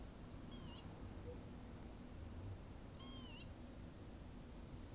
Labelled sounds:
Northern Lapwing (Vanellus vanellus)
- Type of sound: nocturnal flight call
- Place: Maresme (near El Masnou), Barcelona, Catalunya, Spain
- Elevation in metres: 40
- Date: 2020-11-08 06:30
- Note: Distancia entre vocalizaciones recortada